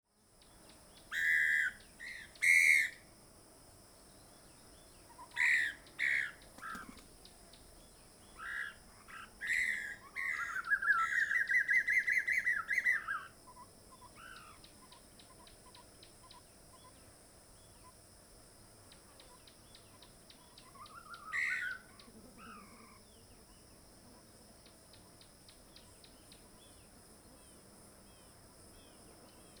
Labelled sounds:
Black Cuckoo (Cuculus clamosus)
- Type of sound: call, song
- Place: Bochum, Central, Limpopo, South Africa
- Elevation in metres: 750
- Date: 2016-11-28 11:00
- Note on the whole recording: Recorded late morning in dry savanna bush veld, South Africa, Limpopo province, on the border with Botswana. It was a bright day with still wind, not exceptionally warm for that time of year. The recording is entirely unmodified